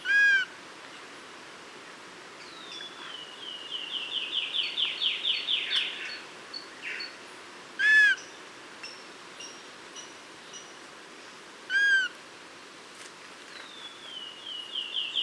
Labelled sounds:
Swainson's Flycatcher (Myiarchus swainsoni)